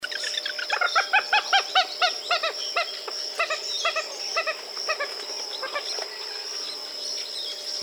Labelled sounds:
Common Gallinule (Gallinula galeata)
- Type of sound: call
- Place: Pintail Loop, Cameron Prairie NWR, Cameron Parish, LA, United States
- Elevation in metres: 0
- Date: 2016-04-19 09:00
- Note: Natural calls from an unseen bird in vegetation in freshwater marsh